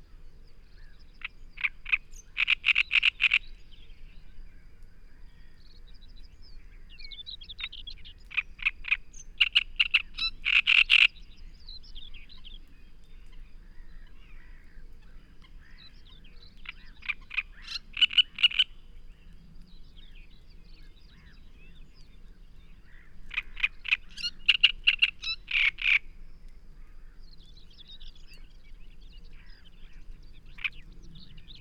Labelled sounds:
Great Reed Warbler (Acrocephalus arundinaceus)
- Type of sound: song